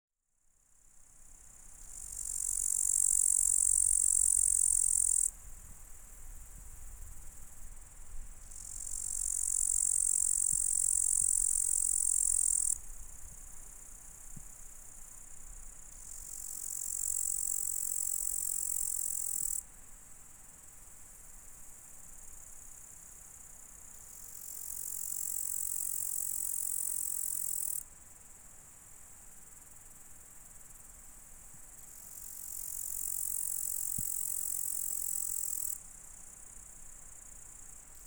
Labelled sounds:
Omocestus haemorrhoidalis
- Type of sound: calling song
- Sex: male
- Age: adult
- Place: Ripollès (near El Catllar), Girona, Catalunya, Spain
- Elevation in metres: 1500
- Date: 2019-09-24 12:00